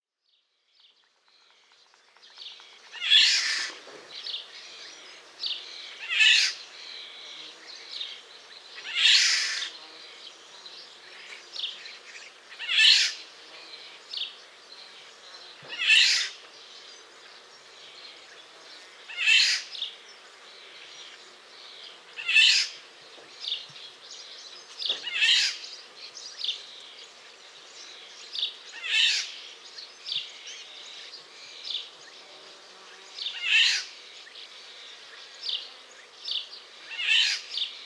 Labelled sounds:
Eurasian Golden Oriole (Oriolus oriolus)
- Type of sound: call
- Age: adult
- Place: Pusztaeldorado (near Tiszagyenda), Tiszafüred District, Jász-Nagykun-Szolnok, Hungary
- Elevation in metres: 80
- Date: 2021-07-05 16:44